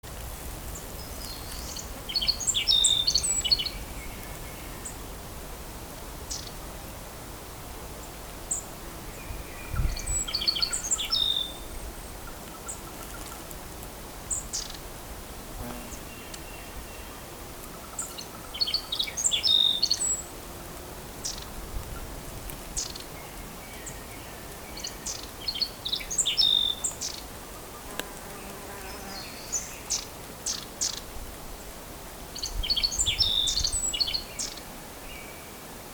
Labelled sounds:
Black-faced Bunting (Emberiza spodocephala)
- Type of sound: song
- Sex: male
- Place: Mikhaylovskiy rayon, Primorskiy kray, Russian Federation
- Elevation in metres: 260
- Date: 2015-04-29 09:30